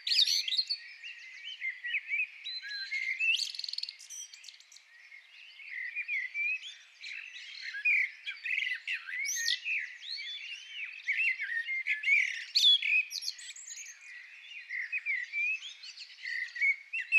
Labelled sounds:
Common Blackbird (Turdus merula)